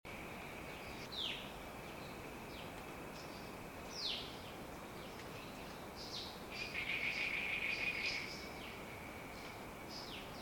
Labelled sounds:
White-capped Tanager (Sericossypha albocristata)
- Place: Vereda Carrizal, Sisavita, Colombia
- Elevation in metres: 2400
- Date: 2002-03-20